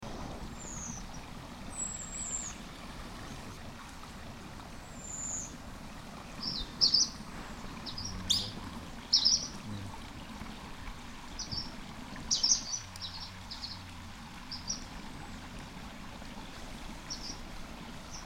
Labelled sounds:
Hume's Leaf Warbler (Phylloscopus humei)
- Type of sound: call, song
- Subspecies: humei
- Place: Zereg, Khovd, Mongolia
- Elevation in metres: 2100
- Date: 2022-09-03 06:40